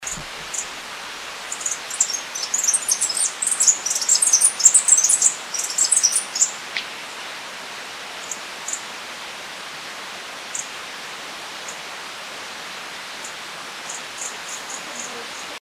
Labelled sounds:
Black-eared Warbler (Basileuterus melanotis)
- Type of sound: song
- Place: Bosque de Paz Biological Reserve, Costa Rica
- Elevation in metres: 500
- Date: 2012-07-09
- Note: close to a river